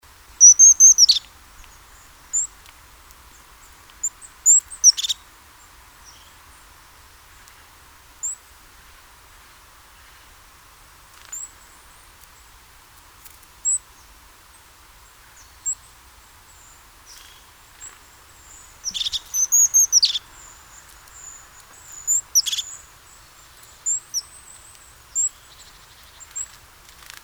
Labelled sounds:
European Crested Tit (Lophophanes cristatus)
- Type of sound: call
- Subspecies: mitratus
- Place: Nieporęt (near Białobrzegi), Legionowo County, Mazowieckie, Poland
- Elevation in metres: 80
- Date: 2012-11-26 11:00
- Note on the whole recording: bird hunting for the insects from the top of poplars and sound of wings of clipping with a beak can be heard